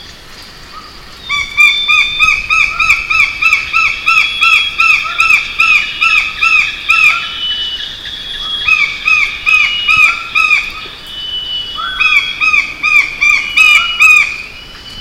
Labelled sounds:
Henst's Goshawk (Accipiter henstii)
- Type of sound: alarm call
- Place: Ranomafana trail, Ranomafana NP, Fianarantsoa Prov., Madagascar
- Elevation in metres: 1000
- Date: 2013-11-22 17:00
- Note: Perhaps, the same individual as that in Dan's recording nearly exactly 5 yrs. ago. On nest along ridgeline